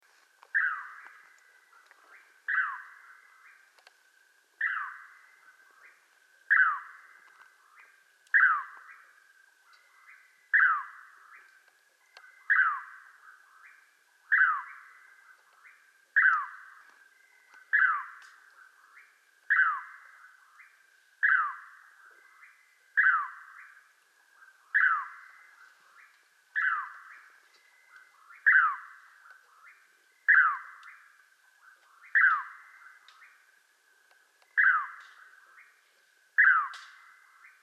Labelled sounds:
Eared Poorwill (Nyctiphrynus mcleodii)
- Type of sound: song
- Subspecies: mcleodii
- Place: Reserva Ecológica Sierra de San Juan--La Noria, Nayarit, Mexico
- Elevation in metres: 1400
- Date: 2019-04-24 05:00